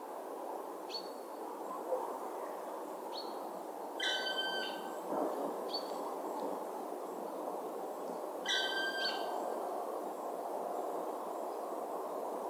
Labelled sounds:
Black Woodpecker (Dryocopus martius)
- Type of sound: call
- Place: Bobingen / Schwettinger -in Bayern, Germany
- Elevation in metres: 516
- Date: 2018-09-18